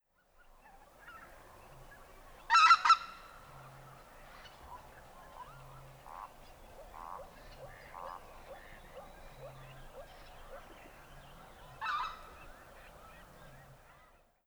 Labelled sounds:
Greater White-fronted Goose (Anser albifrons)
- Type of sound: flight call
- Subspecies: albifrons
- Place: Saare / Lyckholm, Lääne-Nigula Parish, Lääne maakond, Estonia
- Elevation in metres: 0
- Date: 2020-04-21 20:30